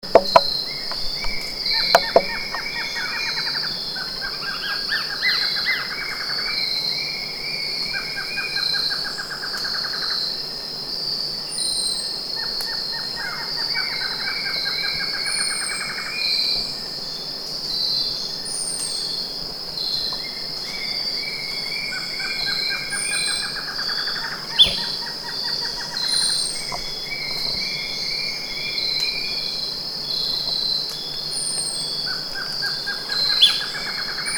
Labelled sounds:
Greyish Mourner (Rhytipterna simplex)
- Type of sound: song
- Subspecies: simplex
- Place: Belmonte, Bahia, Brazil
- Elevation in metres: 20
- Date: 2014-08-28 07:00
- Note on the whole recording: FCF01282 - Fonoteca Casa da Floresta